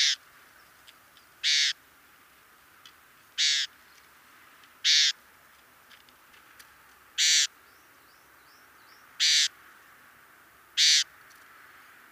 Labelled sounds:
Bewick's Wren (Thryomanes bewickii)
- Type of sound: call